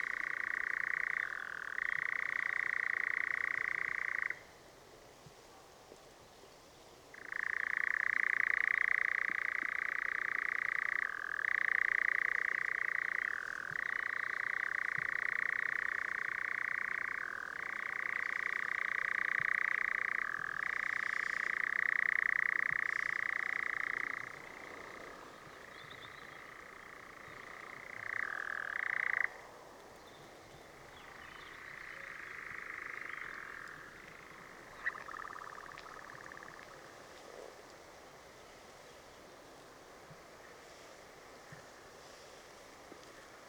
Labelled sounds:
European Nightjar (Caprimulgus europaeus)
- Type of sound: song